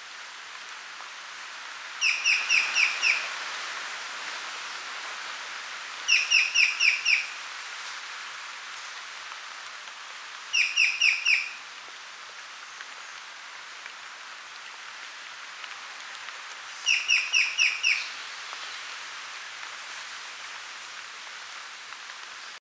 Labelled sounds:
Beach Kingfisher (Todiramphus saurophagus)
- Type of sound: song